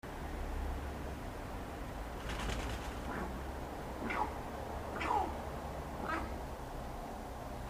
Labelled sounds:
Northern Bald Ibis (Geronticus eremita)
- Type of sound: call
- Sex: female, male
- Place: frontera, cádiz, andalucía, Spain
- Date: 2017-03-01